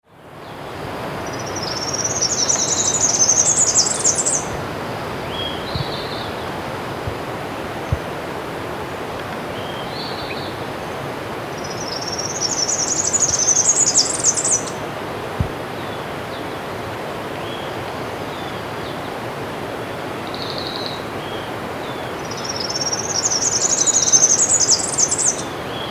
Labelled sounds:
Three-striped Warbler (Basileuterus tristriatus)
- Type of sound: song
- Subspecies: daedalus
- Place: Carchi: Maldonado road, Ecuador
- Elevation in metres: 1550
- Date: 2002-02-02 06:10